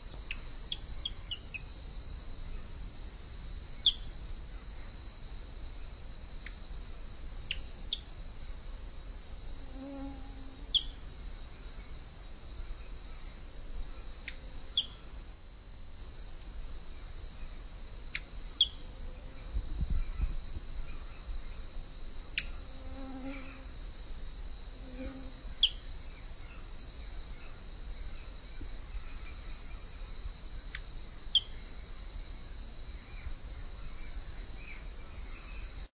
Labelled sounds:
Pearly-vented Tody-Tyrant (Hemitriccus margaritaceiventer)